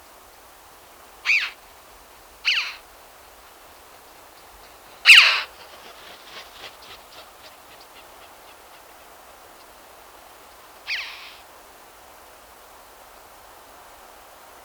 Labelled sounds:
Red-billed Chough (Pyrrhocorax pyrrhocorax)
- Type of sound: flight call
- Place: Armorique Natural Regional Park (near Ouessant), Finistère, Bretagne, France
- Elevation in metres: 30
- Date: 2021-11-11 08:00